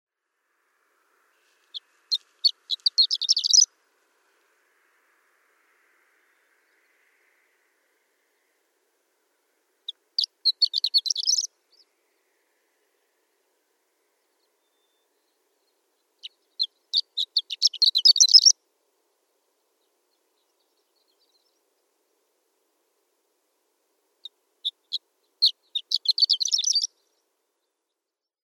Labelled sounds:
Horned Lark (Eremophila alpestris)
- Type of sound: song
- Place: Medicine Bow Curve, Rocky Mountain National Park, Larimer, Colorado, United States
- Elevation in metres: 3500
- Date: 2008-06-28 06:00